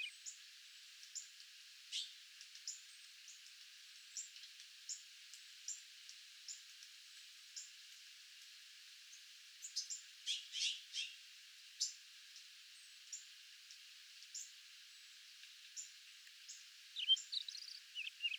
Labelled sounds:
Townsend's Solitaire (Myadestes townsendi)
- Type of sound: song